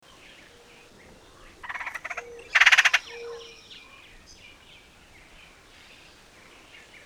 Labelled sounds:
Red-headed Woodpecker (Melanerpes erythrocephalus)
- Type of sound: call
- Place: Sand Canyon, Baca Co., Colorado, United States
- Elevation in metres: 1300
- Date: 2014-05-22 11:45
- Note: natural vocalization; rattle calls from the same bird as in XC188765